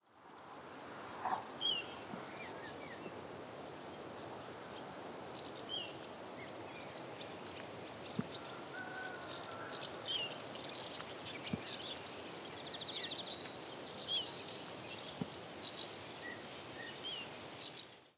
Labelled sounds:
Little Ringed Plover (Charadrius dubius)
- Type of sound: flight call
- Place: Ribeira do Almagem Zona Norte, Tavira, Faro, Portugal
- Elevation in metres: 10
- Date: 2022-03-20 08:23